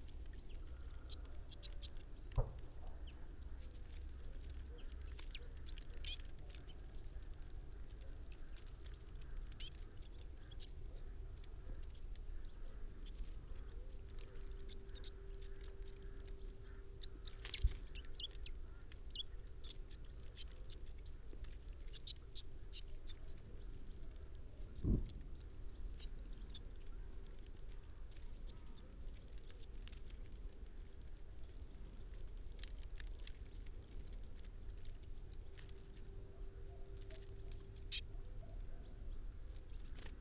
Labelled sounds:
Eurasian Blue Tit (Cyanistes caeruleus)